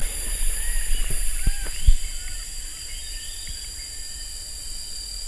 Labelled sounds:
Raffles's Malkoha (Rhinortha chlorophaea)
- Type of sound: song
- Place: Planted Forests Zone, Wildlife Buffer, Sarawak, Malaysia
- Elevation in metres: 210
- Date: 2011-04-02 08:30
- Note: Visual confirmation